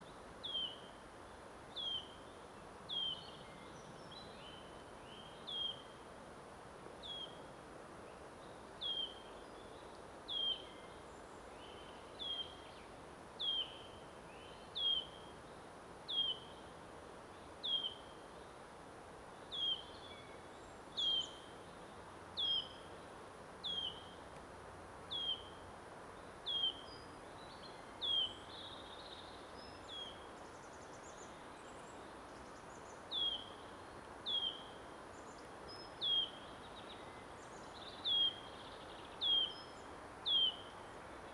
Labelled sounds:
Wood Warbler (Phylloscopus sibilatrix)
- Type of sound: call
- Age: adult
- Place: Elspeet, Nunspeet, Gelderland, Netherlands
- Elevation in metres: 40
- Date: 2015-06-02 06:10